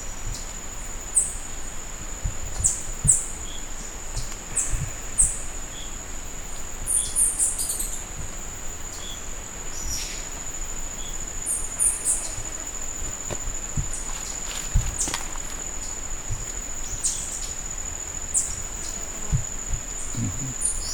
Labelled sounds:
Yellow-green Tanager (Bangsia flavovirens)
- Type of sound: call